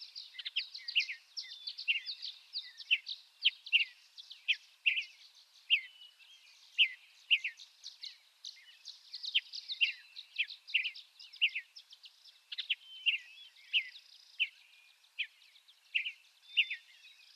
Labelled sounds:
Western Bluebird (Sialia mexicana)
- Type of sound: dawn song